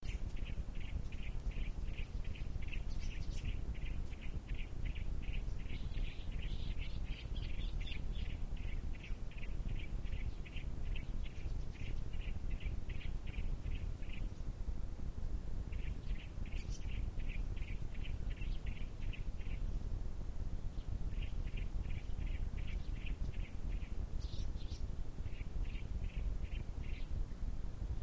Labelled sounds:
Yellow-breasted Apalis (Apalis flavida)
- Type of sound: song
- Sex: female, male
- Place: Lake Elementaita, Kenya
- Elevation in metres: 1800
- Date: 2014-09-14 07:30